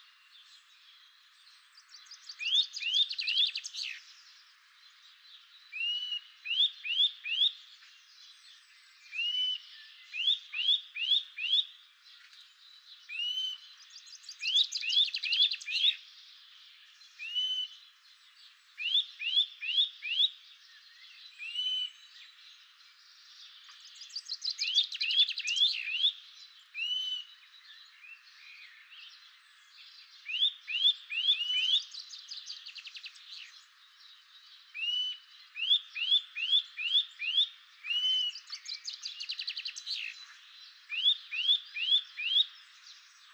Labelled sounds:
Eurasian Nuthatch (Sitta europaea)